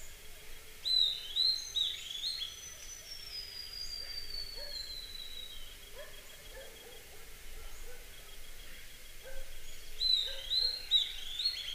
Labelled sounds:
Southern Antpipit (Corythopis delalandi)
- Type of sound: song